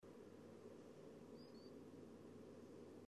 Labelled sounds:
Common Sandpiper (Actitis hypoleucos)
- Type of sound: nocturnal flight call
- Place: Gent, Oost-Vlaanderen, Vlaanderen, Belgium
- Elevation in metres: 10
- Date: 2020-04-19 03:00